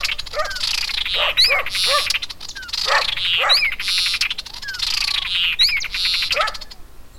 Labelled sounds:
Apolinar's Wren (Cistothorus apolinari)
- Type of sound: song
- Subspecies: apolinari
- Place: Vereda Suse, Aquitania, Lago de Tota (5.495, -72.948) - Aquitania, Boyacá, Colombia
- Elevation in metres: 3015
- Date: 2020-03-15 08:30